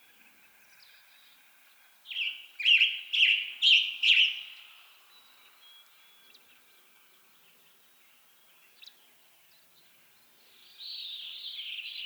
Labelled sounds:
Western Tanager (Piranga ludoviciana)
- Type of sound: song